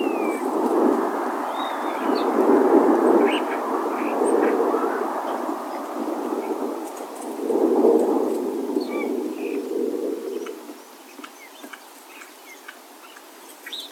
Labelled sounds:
Common Starling (Sturnus vulgaris)